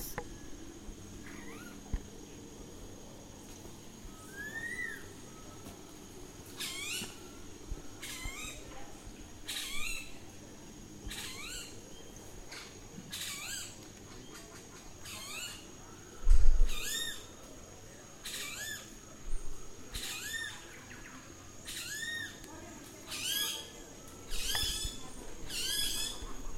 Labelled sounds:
Long-billed Woodcreeper (Nasica longirostris)
- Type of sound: begging call, song
- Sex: female
- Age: juvenile
- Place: San José del Guaviare, Guaviare, Colombia
- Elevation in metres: 190
- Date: 2013-07-01 07:00
- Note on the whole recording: adulto alimentando a polluelo en el nido cerca a un caño